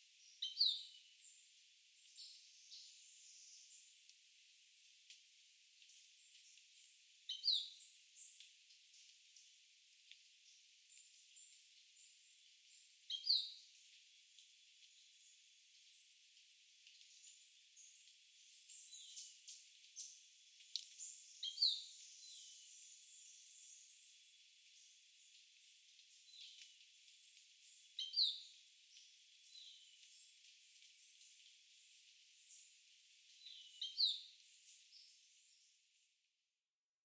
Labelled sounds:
Striolated Manakin (Machaeropterus striolatus)
- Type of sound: song